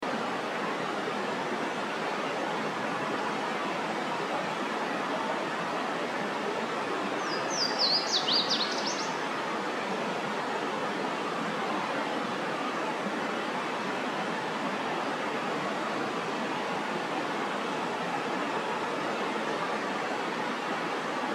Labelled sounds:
Louisiana Waterthrush (Parkesia motacilla)
- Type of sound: song
- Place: Ithaca, Tompkins County, New York, United States
- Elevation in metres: 190
- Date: 2021-04-18 09:00
- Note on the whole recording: There was roaring Six Mile creek and bird was moving in the top of the trees